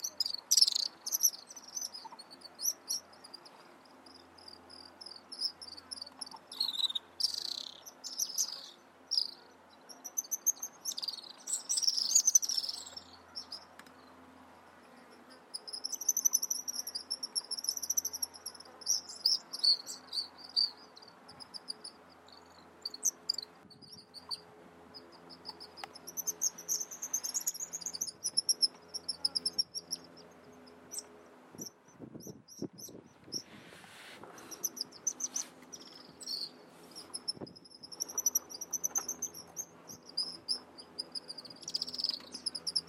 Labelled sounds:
Little Swift (Apus affinis)
- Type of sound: flight call